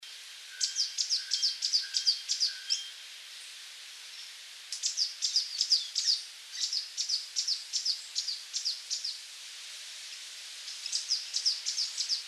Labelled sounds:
Streak-capped Antwren (Terenura maculata)
- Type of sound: call, song
- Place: Córrego do Engano, Miracatu, São Paulo, Brazil
- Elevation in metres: 650
- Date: 2019-06-29 11:23